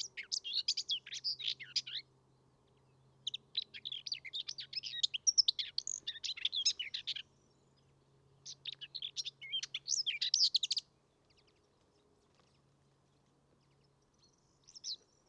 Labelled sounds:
Common Whitethroat (Curruca communis)
- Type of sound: song